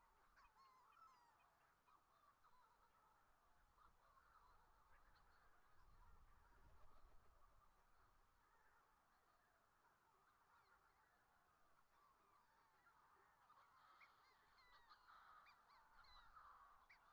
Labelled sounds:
Manx Shearwater (Puffinus puffinus)